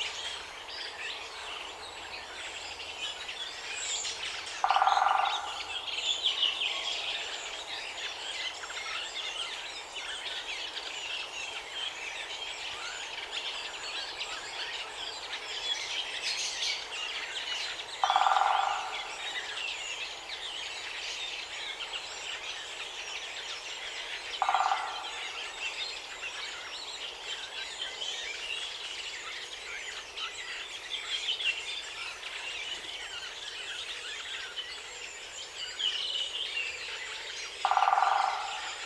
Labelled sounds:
Redwing (Turdus iliacus)
- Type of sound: song